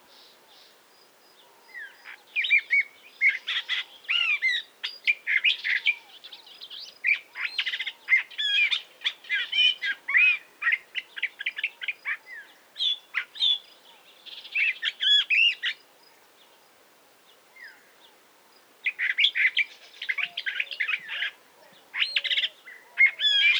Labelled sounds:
Crissal Thrasher (Toxostoma crissale)
- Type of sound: song